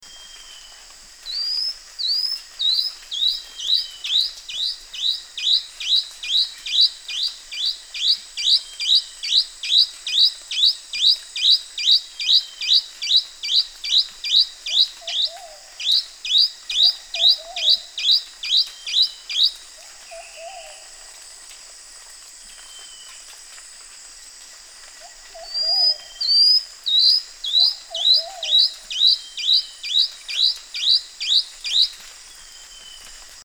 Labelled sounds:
Plain-throated Antwren (Isleria hauxwelli)
- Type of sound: song
- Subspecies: suffusa
- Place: Mitu, Vaupes, Colombia
- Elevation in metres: 190
- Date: 2011-06-12 14:00